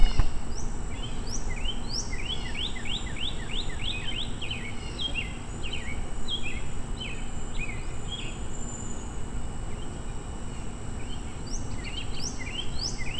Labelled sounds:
Northern Cardinal (Cardinalis cardinalis)
- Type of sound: song
- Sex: male
- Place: 9 (near Bossier City), Bossier Parish, Louisiana, United States
- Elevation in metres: 50
- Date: 2015-04-13 18:20
- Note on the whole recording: Urban. Breeding/territ. One of the yard N Cardinal. Although I'm one that overall dislikes assigning human words that might sound closest to a given bird vocalization (some seem way off), these birds often do sound like they're saying "Easter egg Easter egg Easter egg breaker breaker......" Sometimes it strikes me as hilarious! O